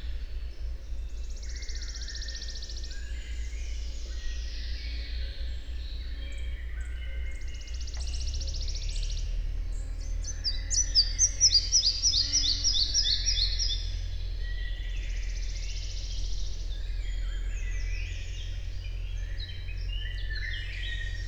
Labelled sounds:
Red-breasted Flycatcher (Ficedula parva)
- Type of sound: song